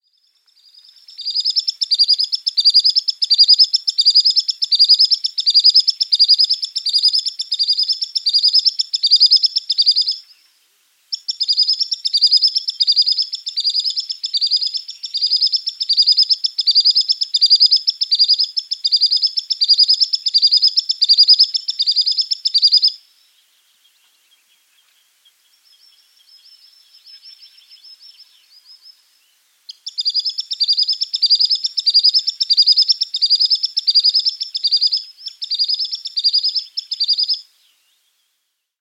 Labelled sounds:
Common Sandpiper (Actitis hypoleucos)
- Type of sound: song
- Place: Rødøy, Nordland, Norway
- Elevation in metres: 0
- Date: 2016-06-14 10:30